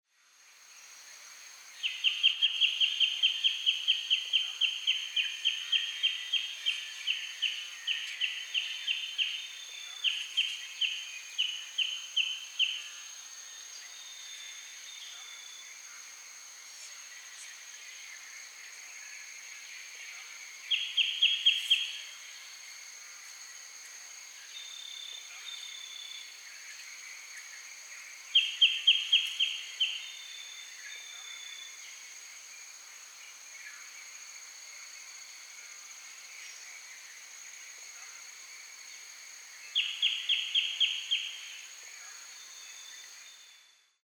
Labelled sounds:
Yellow-whiskered Greenbul (Eurillas latirostris)
- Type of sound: call
- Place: Mubwindi trail, Ruhija, Bwindi Impenetrable Forest, Uganda
- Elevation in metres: 2200
- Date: 2015-02-27 09:48